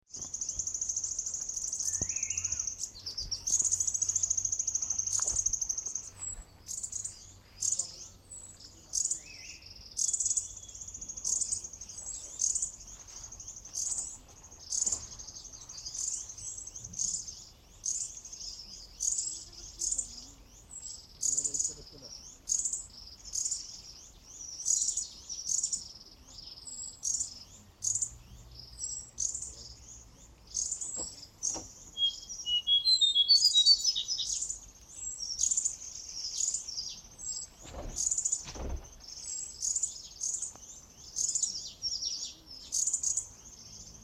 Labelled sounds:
Chestnut-crowned Warbler (Phylloscopus castaniceps)
- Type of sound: call
- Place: Kolbong Forest, Darjeeling, West Bengal, India
- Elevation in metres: 2200
- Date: 2016-05-24 08:00